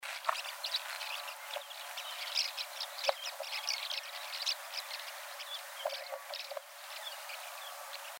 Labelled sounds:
Mongolian Short-toed Lark (Calandrella dukhunensis)
- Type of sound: flight call
- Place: Divar Island, North Goa, Goa, India
- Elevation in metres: 0
- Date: 2017-12-17 09:30